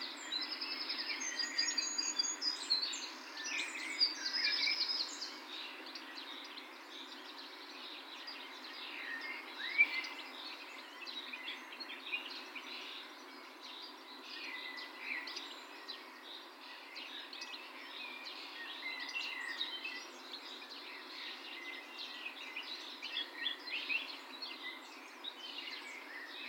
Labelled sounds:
European Goldfinch (Carduelis carduelis)